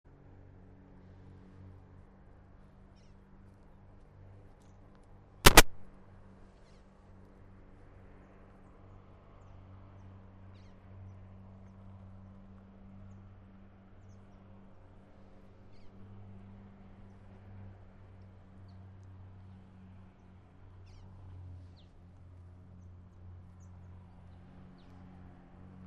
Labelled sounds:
Rufous-bellied Mountain Tanager (Pseudosaltator rufiventris)
- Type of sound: call
- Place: Middle Cerro Tunari, Cochabamba dept., Bolivia
- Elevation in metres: 3400
- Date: 2016-09-11 11:30